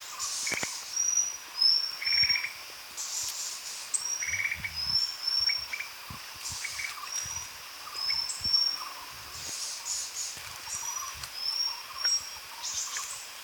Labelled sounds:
Rufous-browed Flycatcher (Anthipes solitaris)
- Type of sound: song
- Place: Way Titias, Bukit Barisan Selatan NP, Lampung, Sumatra, Indonesia
- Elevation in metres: 1000
- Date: 2009-09-06